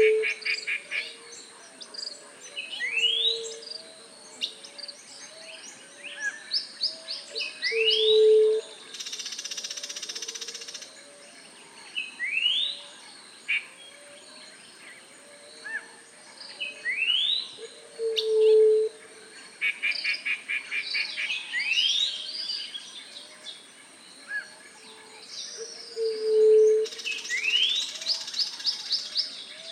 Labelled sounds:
White-tipped Dove (Leptotila verreauxi)
- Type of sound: song